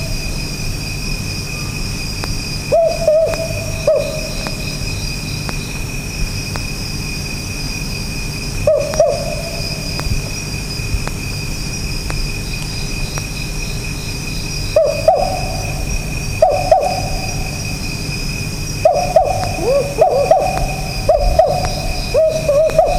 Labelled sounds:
Timor Boobook (Ninox fusca)
- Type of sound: song